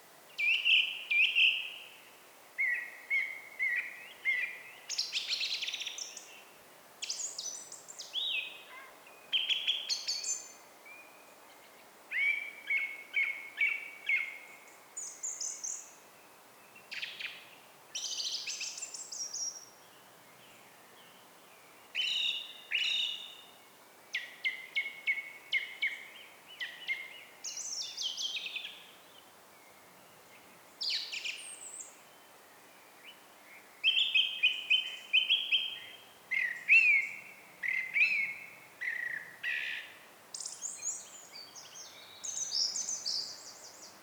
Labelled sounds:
Song Thrush (Turdus philomelos)
- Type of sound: song